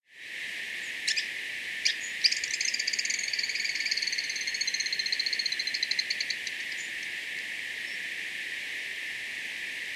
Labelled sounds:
Line-cheeked Spinetail (Cranioleuca antisiensis)
- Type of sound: call?
- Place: Llanganuco lake area, Ancash, Peru
- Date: 2008-07-25 07:00
- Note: ID certainty 90%. (Archiv. tape 532 side A track 26 seq. A)